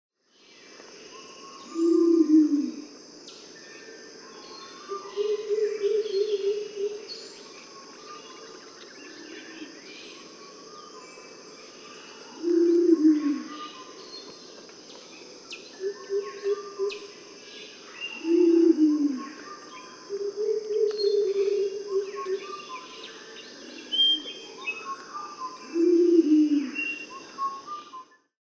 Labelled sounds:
Green Imperial Pigeon (Ducula aenea)
- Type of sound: call
- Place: Road to Chidya Tapu, South Andaman County, Andaman and Nicobar Islands, India
- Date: 2017-04-25 6:00